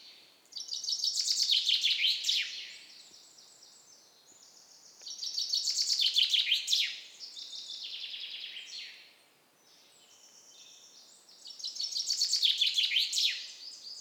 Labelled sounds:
Common Chaffinch (Fringilla coelebs)
- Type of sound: song